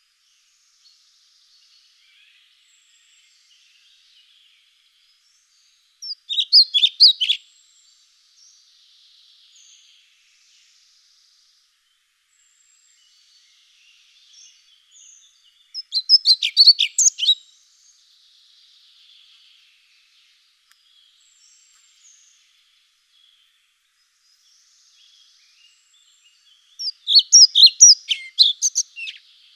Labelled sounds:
European Pied Flycatcher (Ficedula hypoleuca)
- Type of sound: song